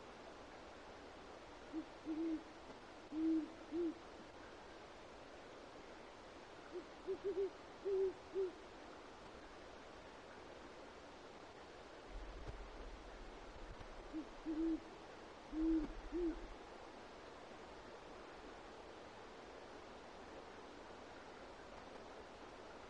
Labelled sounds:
Great Horned Owl (Bubo virginianus)
- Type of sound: call